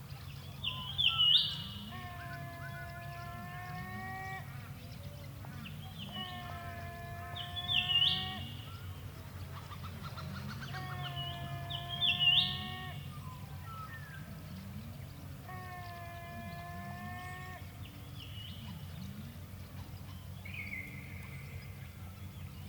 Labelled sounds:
Malleefowl (Leipoa ocellata)
- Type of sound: call, dawn song, song
- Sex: female, male
- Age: adult
- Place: Ferries McDonald Conservation Park, Murray Bridge, South Australia, Australia
- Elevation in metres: 60
- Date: 2022-03-27 06:30
- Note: Duet between male (lower pitched booming calls) and female (higher-pitched drawn-out and rising calls). Not certain whether the quieter 'oom' sounds in the background are also Malleefowl pair contact calls, or Common Bronzewings, but the former is quite possible. P. Menkhorst et alia, The Australian Bird Guide (CSIRO Publishing, Melbourne, 2019, p. 212), have the following to say about the voice of Malleefowl: "Mostly silent: soft 'ooom' contact calls between pair. Male territorial call is a loud booming 'uh-uh-uh oom-oom-oom' made with head bowed beneath the chest. The male boom call may be given in duet with a drawn-out, high pitched and rising 'waugh-waugh' given by female."